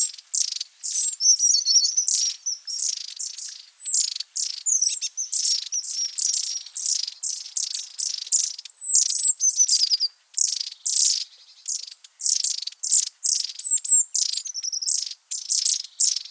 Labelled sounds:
Long-tailed Tit (Aegithalos caudatus)